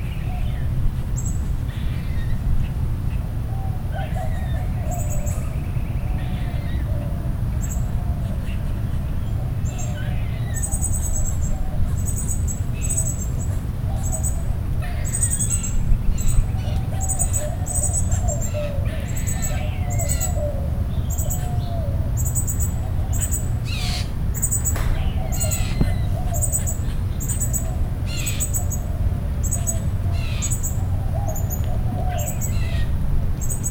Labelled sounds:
Northern Cardinal (Cardinalis cardinalis)